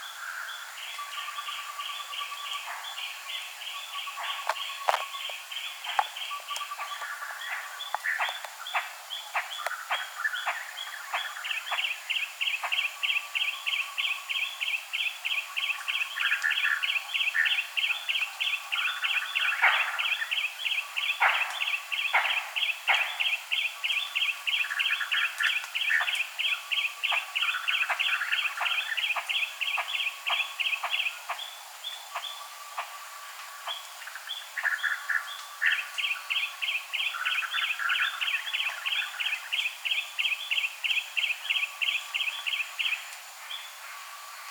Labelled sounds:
Yellow-breasted Apalis (Apalis flavida)
- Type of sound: song
- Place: Unguja Ukuu (western part of Jozani NP_rarely visited_includes birds from just outside the forest), Tanzania
- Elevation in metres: 35
- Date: 2021-01-23 07:11
- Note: Sykes' monkey (Cercopithecus albogularis)